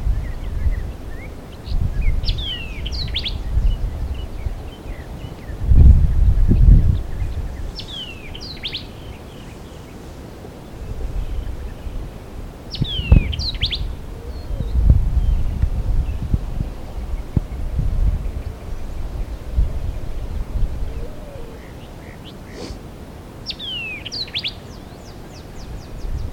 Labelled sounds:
White-eyed Vireo (Vireo griseus)
- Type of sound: song